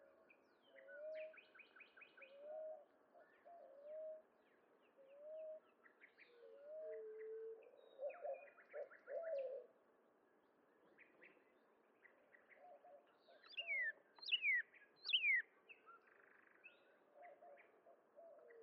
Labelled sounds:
Common Ground Dove (Columbina passerina)
- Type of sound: song